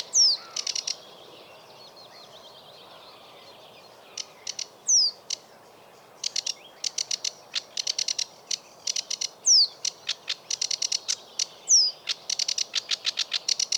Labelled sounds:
Sedge Warbler (Acrocephalus schoenobaenus)
- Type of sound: song